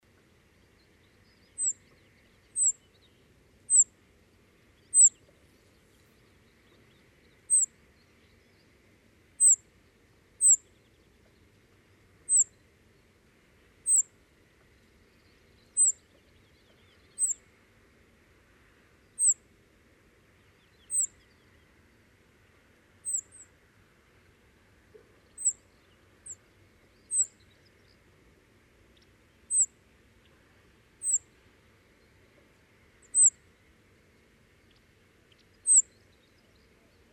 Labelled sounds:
Rock Bunting (Emberiza cia)
- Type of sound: call
- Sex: male
- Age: adult
- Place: Rubió, Anoia, Catalunya, Spain
- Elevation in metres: 650
- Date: 2023-06-21 09:00